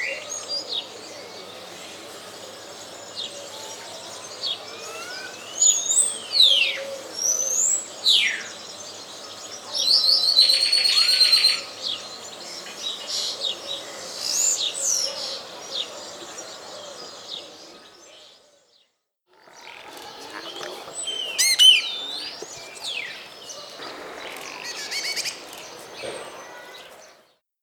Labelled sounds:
Spotless Starling (Sturnus unicolor)
- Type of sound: song